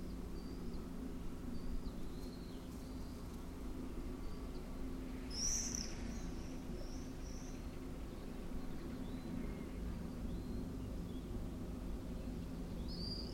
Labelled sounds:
Common Swift (Apus apus)
- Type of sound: song